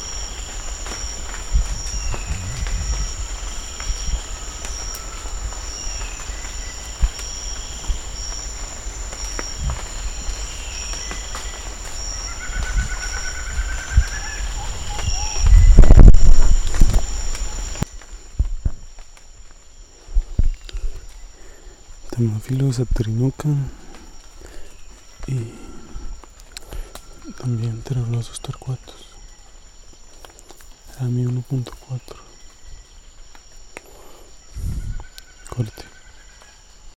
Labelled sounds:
Black-crowned Antshrike (Thamnophilus atrinucha)
- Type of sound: song